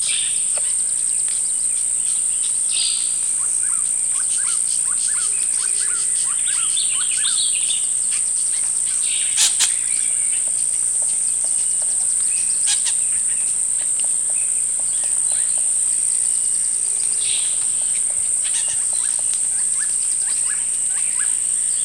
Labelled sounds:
Spotted Wren (Campylorhynchus gularis)
- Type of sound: song
- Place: El Naranjo area, San Luis Potosí, Mexico
- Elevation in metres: 200
- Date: 2000-06-06 10:00
- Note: ID certainty 100%. (Archiv. tape 104 side B track 11 seq. A)